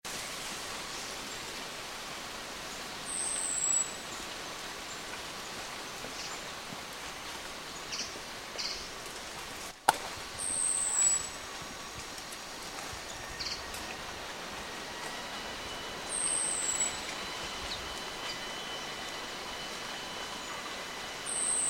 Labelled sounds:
Long-tailed Bush Warbler (Locustella caudata)
- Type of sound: song
- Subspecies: unicolor
- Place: Mindanao; Mt. Kitanglad, Philippines
- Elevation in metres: 1500
- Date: 2010-04-16
- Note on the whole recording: Previously published on AVoCet as AV10855. Certainty: 100%. ID determined by: not specifically indicated; recordist normally sees birds recorded and indicates if any question. GPS: estimate from Google Earth